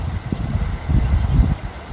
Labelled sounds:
Black Redstart (Phoenicurus ochruros)
- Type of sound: call
- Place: Great Britain (near Hunmanby), North Yorkshire, England, United Kingdom
- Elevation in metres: 60
- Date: 2021-02-03 14:00